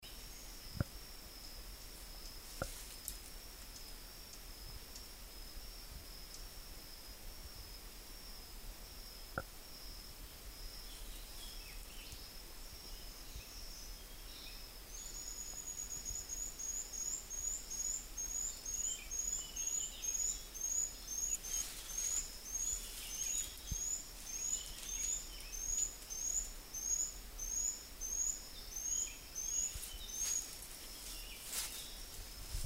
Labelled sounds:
Moustached Puffbird (Malacoptila mystacalis)
- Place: Minca and RNA El Dorado, Sierra de Santa Marta, Magdalena, Colombia
- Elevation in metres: 1500
- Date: 2011-03-13 4:30